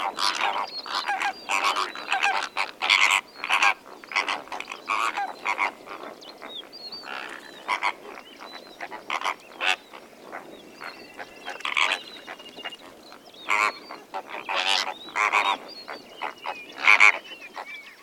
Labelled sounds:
Greater Flamingo (Phoenicopterus roseus)
- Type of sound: call